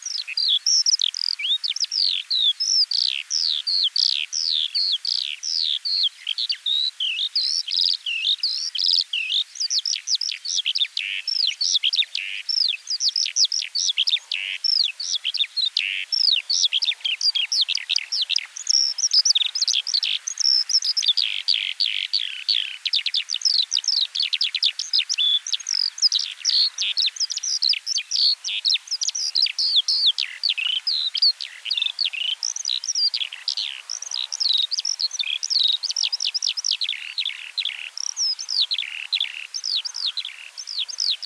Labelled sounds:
Eurasian Skylark (Alauda arvensis)
- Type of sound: song
- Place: Saint-Martin-de-Crau, Bouches-du-Rhône, Provence-Alpes-Côte d'Azur, France
- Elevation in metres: 20
- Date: 2017-02-23 17:00